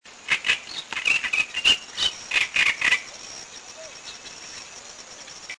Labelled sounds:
Great Reed Warbler (Acrocephalus arundinaceus)
- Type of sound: song
- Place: Bare, south of Kibungo, Rwanda
- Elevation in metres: 1450
- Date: 2009-11-17 14:00